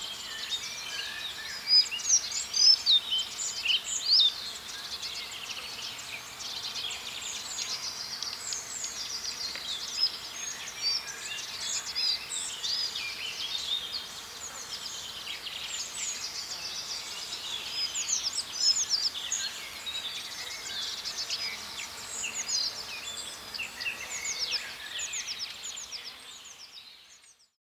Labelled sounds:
Collared Flycatcher (Ficedula albicollis)
- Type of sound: song